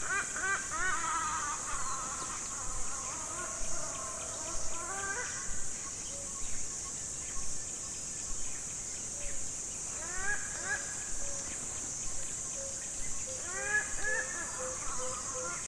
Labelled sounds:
Black-and-white-casqued Hornbill (Bycanistes subcylindricus)
- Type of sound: song